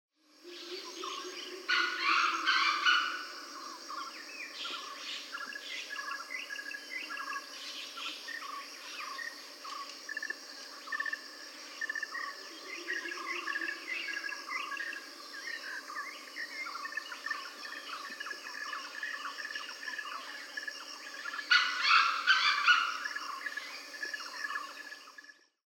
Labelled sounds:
Grey Junglefowl (Gallus sonneratii)
- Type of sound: call
- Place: Periyar Tiger Reserve--Thekkady, Idukki County, Kerala, India
- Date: 2017-04-13 8:30